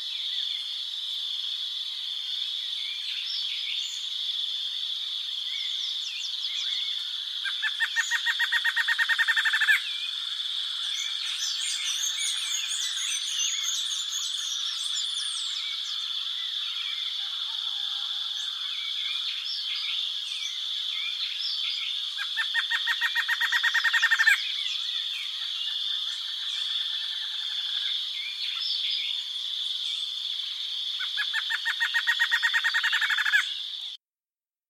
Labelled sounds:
Lined Antshrike (Thamnophilus tenuepunctatus)
- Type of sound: song